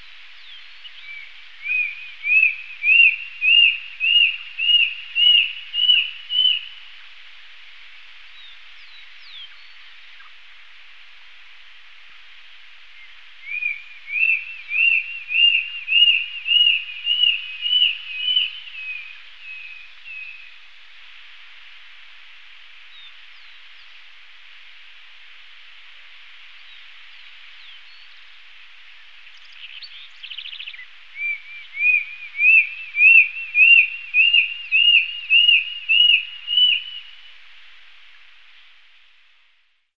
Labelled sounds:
Brushland Tinamou (Nothoprocta cinerascens)
- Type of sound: song